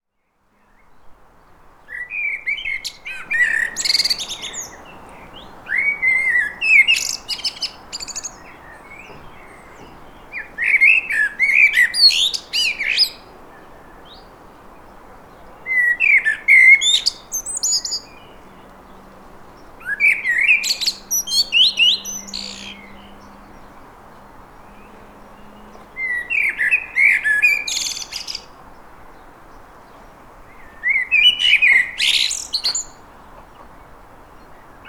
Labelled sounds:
Common Blackbird (Turdus merula)
- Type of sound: song
- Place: Arrondissement de Poitiers (near Poitiers), Vienne, Nouvelle-Aquitaine, France
- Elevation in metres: 110
- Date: 2022-03-11 12:00